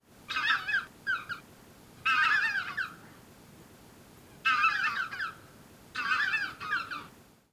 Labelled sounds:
Lesser White-fronted Goose (Anser erythropus)
- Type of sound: call
- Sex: female
- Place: Herrala, Hollola, Finland
- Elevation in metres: 90
- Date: 2016-04-13 07:00